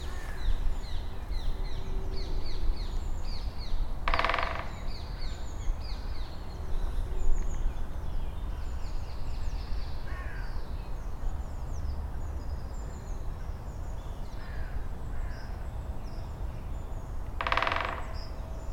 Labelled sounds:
Great Spotted Woodpecker (Dendrocopos major)
- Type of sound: drumming
- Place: Croham Hurst Woods (near South Croydon), Greater London, England, United Kingdom
- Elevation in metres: 140
- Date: 2022-02-28 08:00